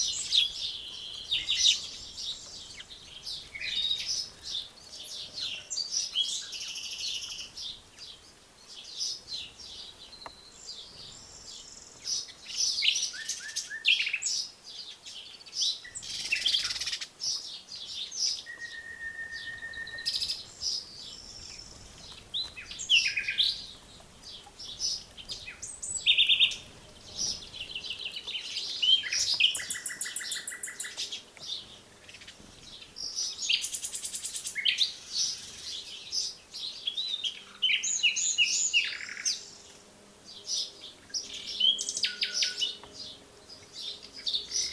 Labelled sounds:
House Sparrow (Passer domesticus)